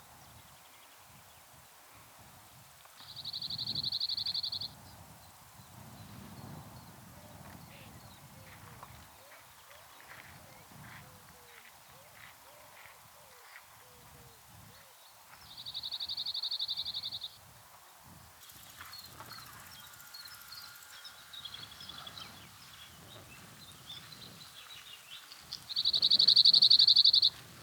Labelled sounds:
Cirl Bunting (Emberiza cirlus)
- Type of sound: song
- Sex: male
- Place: Hirtshals, Hjørring Municipality, North Denmark Region, Denmark
- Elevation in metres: 30
- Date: 2017-07-12 17:45